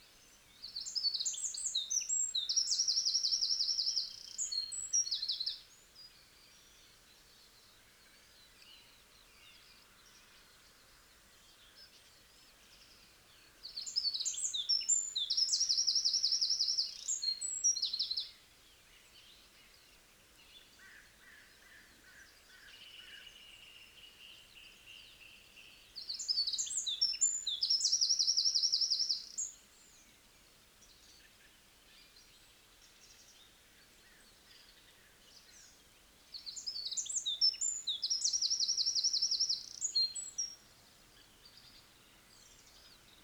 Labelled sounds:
Eurasian Wren (Troglodytes troglodytes)
- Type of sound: song